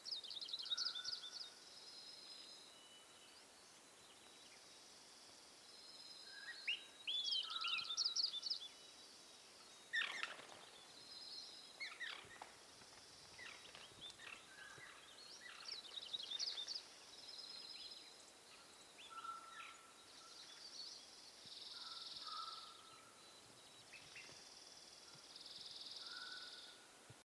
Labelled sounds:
Olive-sided Flycatcher (Contopus cooperi)